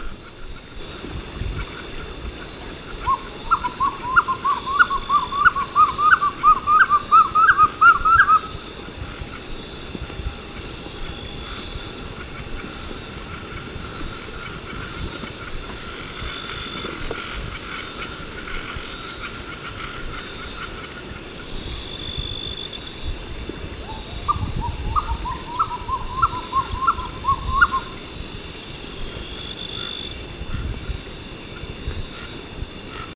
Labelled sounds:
Lyre-tailed Nightjar (Uropsalis lyra)
- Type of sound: song